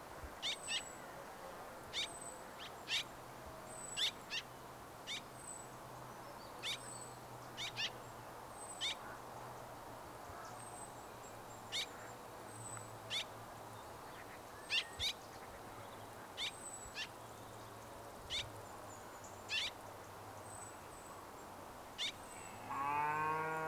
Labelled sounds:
Red-rumped Swallow (Cecropis daurica)
- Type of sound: call